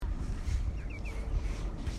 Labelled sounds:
Common Greenshank (Tringa nebularia)
- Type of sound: call
- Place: 条子泥, China
- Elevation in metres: 0
- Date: 2019-04-21 11:00